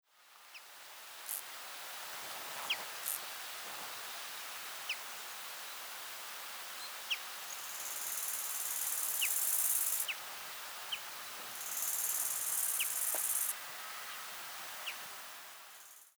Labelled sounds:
Common Chaffinch (Fringilla coelebs)
- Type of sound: call, flight call
- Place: Naturpark Stromberg-Heuchelberg, Baden-Württemberg, Germany
- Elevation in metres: 380
- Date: 2015-08-05
- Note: Perched on tree, then takes off. Orchard close to mixed forest. Windy, noon